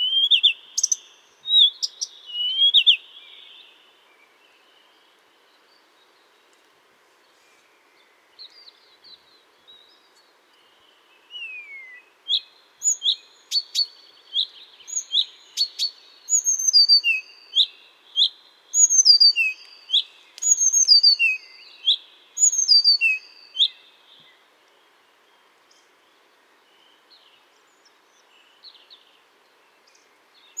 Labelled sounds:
Blyth's Reed Warbler (Acrocephalus dumetorum)
- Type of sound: song